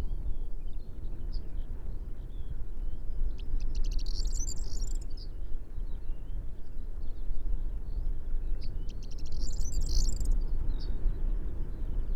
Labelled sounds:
Corn Bunting (Emberiza calandra)
- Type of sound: song